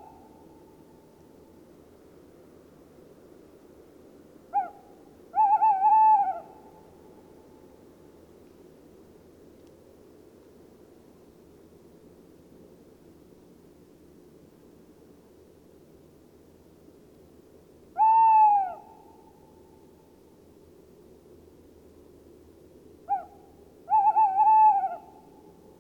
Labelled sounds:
Tawny Owl (Strix aluco)
- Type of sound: Song